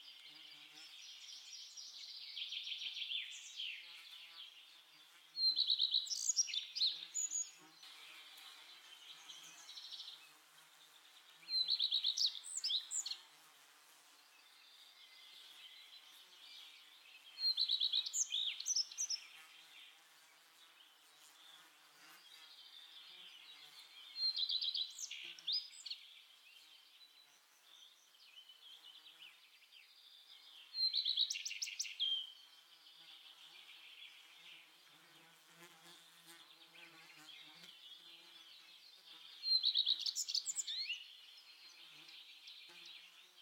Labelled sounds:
Common Redstart (Phoenicurus phoenicurus)
- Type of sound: song